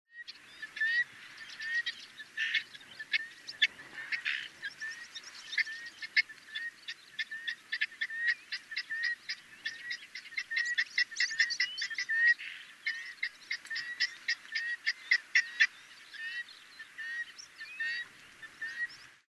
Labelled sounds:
Helmeted Guineafowl (Numida meleagris)
- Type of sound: call
- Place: Chelmsford Nature Reserve, Kwazulu-Natal, South Africa
- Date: 2014-10-26 09:00